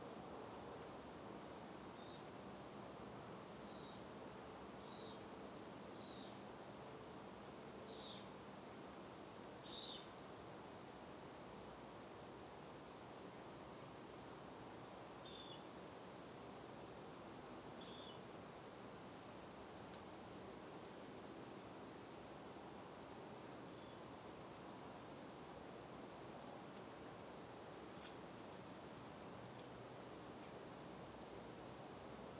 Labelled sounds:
Dunlin (Calidris alpina)
- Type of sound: flight call
- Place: Arnhem, Arnhem, Gelderland, Netherlands
- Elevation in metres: 40
- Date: 2016-09-15 05:07